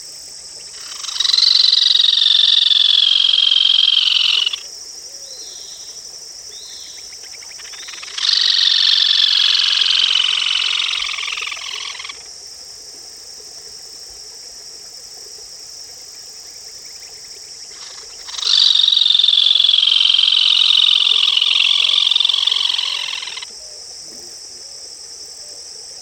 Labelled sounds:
Rufous-sided Crake (Laterallus melanophaius)
- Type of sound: song